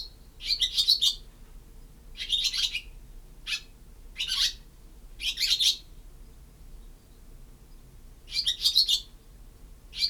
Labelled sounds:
Barn Swallow (Hirundo rustica)
- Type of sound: call